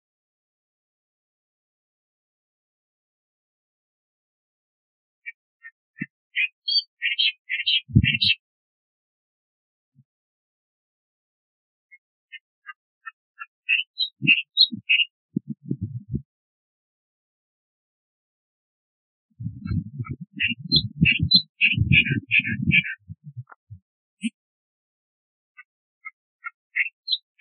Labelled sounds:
Clamorous Reed Warbler (Acrocephalus stentoreus)
- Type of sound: song